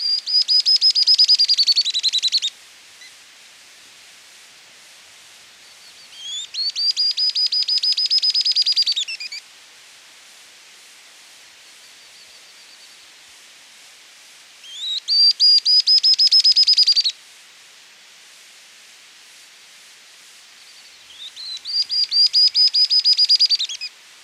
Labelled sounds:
Itatiaia Spinetail (Asthenes moreirae)
- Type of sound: song